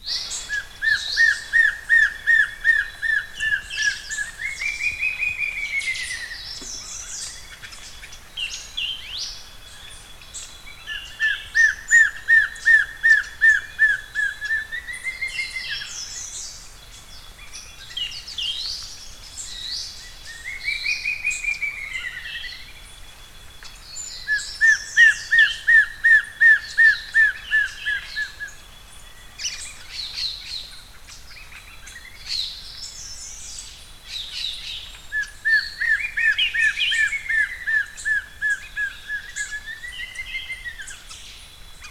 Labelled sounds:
White-bearded Antshrike (Biatas nigropectus)